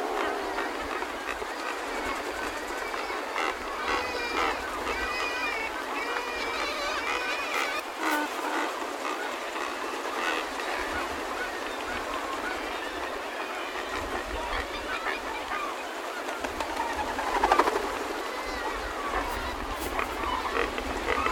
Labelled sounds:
European Shag (Gulosus aristotelis)
- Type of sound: call